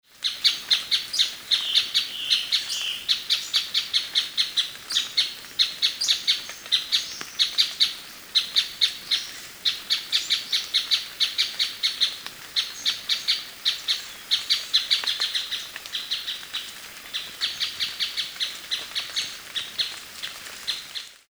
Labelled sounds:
Striated Softtail (Thripophaga macroura)
- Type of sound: alarm call
- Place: RPPN Serra Bonita, Camacan, Bahia., Brazil
- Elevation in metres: 850
- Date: 2017-05-01 09:00